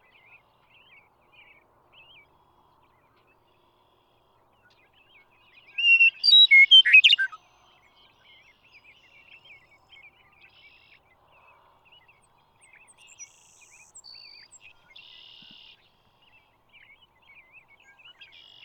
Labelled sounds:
Western Meadowlark (Sturnella neglecta)
- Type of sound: song